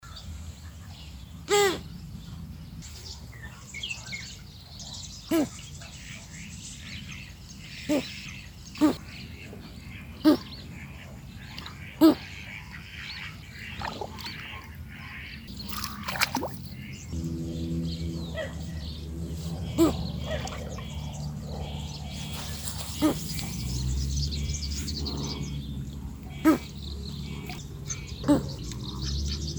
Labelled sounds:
Red-knobbed Coot (Fulica cristata)
- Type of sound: call
- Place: Durbanville, Cape Town, Western Cape, South Africa
- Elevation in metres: 90
- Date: 2017-08-12 08:30
- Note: Two coots near some Egyptian Geese. Very close - recorded with a Samsung Galaxy phone